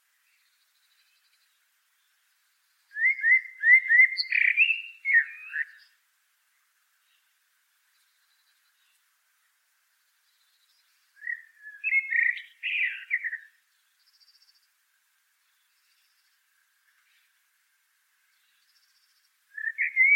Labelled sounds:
Common Blackbird (Turdus merula)
- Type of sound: song